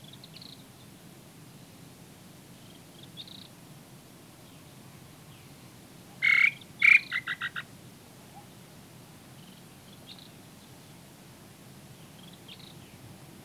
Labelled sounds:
Tataupa Tinamou (Crypturellus tataupa)
- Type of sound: song